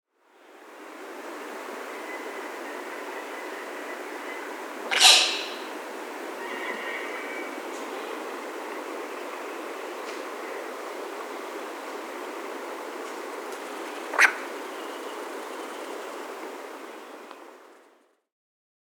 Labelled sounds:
Yellow Wattlebird (Anthochaera paradoxa)
- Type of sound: call, song
- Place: Cradle Mountain, Kentish Council, Tasmania, Australia
- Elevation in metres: 900
- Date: 2020-11-26 17:30